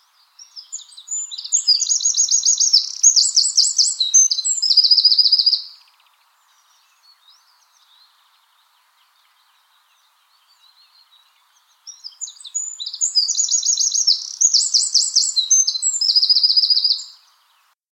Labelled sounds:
Eurasian Wren (Troglodytes troglodytes)
- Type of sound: song